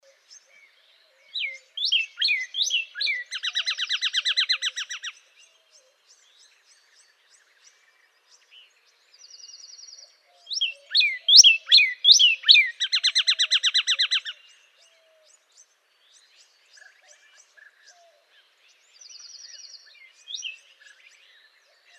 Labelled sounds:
Northern Cardinal (Cardinalis cardinalis)
- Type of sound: song
- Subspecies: superbus
- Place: Portal, Arizona, United States
- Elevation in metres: 1400
- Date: 2015-05-13 05:15